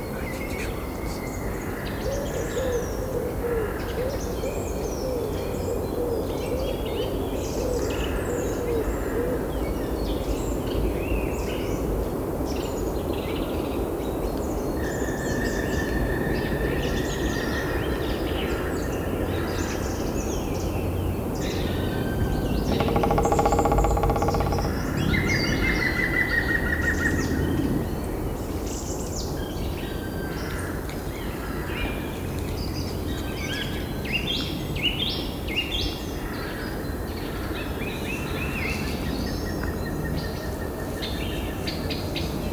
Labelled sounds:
Black Woodpecker (Dryocopus martius)